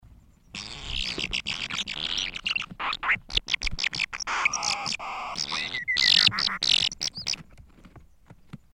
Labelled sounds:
White-throated Dipper (Cinclus cinclus)
- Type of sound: at the nest, call, song
- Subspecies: cinclus
- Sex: female, male
- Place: Saint-Joseph-de-Rivière, Isère, Auvergne-Rhône-Alpes, France
- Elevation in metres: 400
- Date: 2016-04-20 06:30
- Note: • Vocal communication between mates at the nest during the incubation